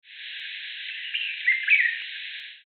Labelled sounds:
Slender-billed Greenbul (Stelgidillas gracilirostris)
- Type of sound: song
- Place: Gwassi Hills, Kenya
- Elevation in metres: 2050
- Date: 2012-02-23 14:00
- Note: A single, liquid, bulbul-like song phrase. Compare XC207938